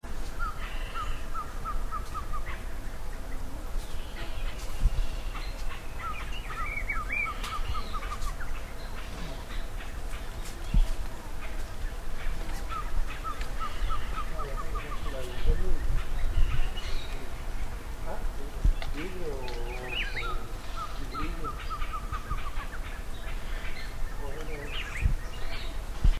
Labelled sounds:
Black Antshrike (Thamnophilus nigriceps)
- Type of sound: song
- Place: Puerto Lopez, Rio Humea (meta), Colombia
- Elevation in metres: 102
- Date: 2010-10-07 6:16